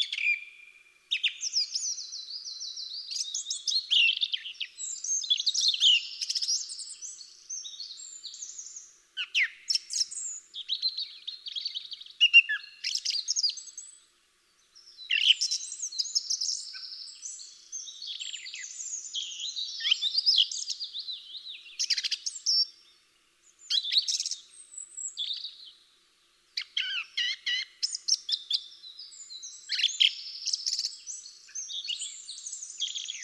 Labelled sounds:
Song Thrush (Turdus philomelos)
- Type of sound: song